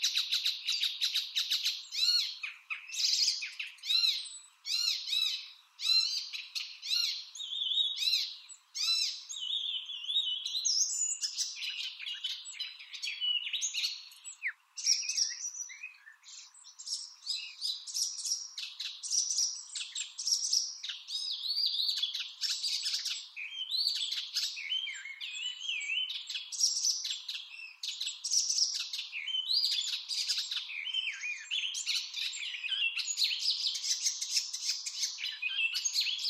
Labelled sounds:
Icterine Warbler (Hippolais icterina)
- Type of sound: song